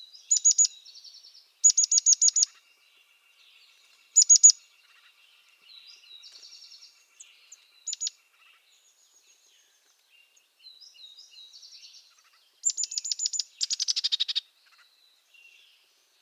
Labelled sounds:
Bridled Titmouse (Baeolophus wollweberi)